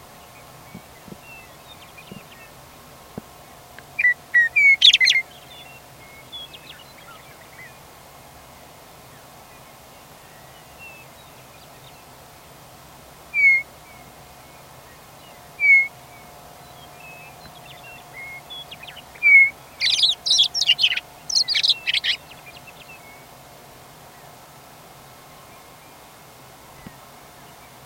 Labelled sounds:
Western Meadowlark (Sturnella neglecta)
- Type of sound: flight song, song
- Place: Ethridge, Toole County, Montana, United States
- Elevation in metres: 1100
- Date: 2017-04-13 08:38